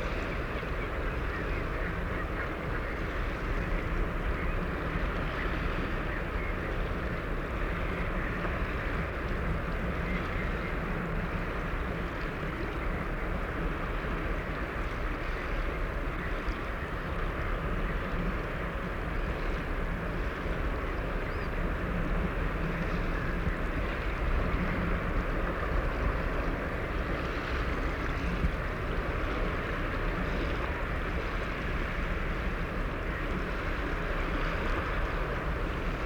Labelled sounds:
Brant Goose (Branta bernicla)
- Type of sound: call